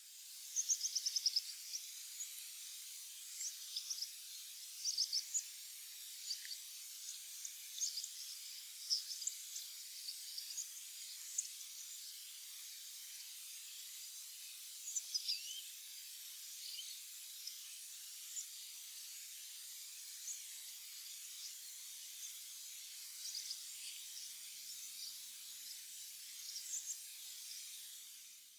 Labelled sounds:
Meadow Pipit (Anthus pratensis)
- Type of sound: call
- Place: Mont Mourex, Gex, Ain, France
- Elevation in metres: 750
- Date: 2014-10-06 09:00
- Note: Small flock of migrants flying around